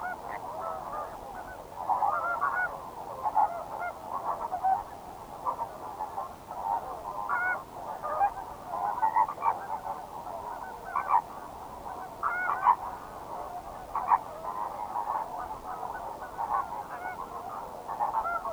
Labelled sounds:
Greater Flamingo (Phoenicopterus roseus)
- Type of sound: call